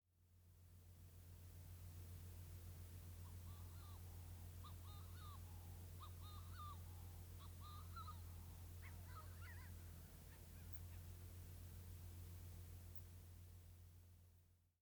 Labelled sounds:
Manx Shearwater (Puffinus puffinus)
- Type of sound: nocturnal flight call
- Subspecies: puffinus
- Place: Rùm, Highland Council, Scotland, United Kingdom
- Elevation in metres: 10
- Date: 2021-09-03 23:55